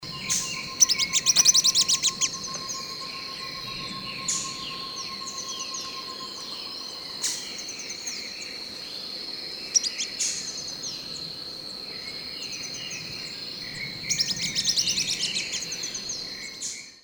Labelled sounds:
Bay-ringed Tyrannulet (Phylloscartes sylviolus)
- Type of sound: song
- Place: PP Cruce Caballero, Misiones, Argentina
- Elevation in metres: 650
- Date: 2002-11-21 06:19